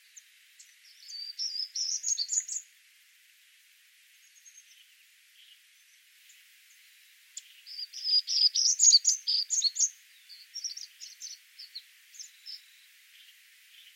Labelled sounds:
Townsend's Warbler (Setophaga townsendi)
- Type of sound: song
- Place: Huachuca Canyon, Ft Huachuca, Arizona, United States
- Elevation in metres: 1700
- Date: 2015-03-23 13:00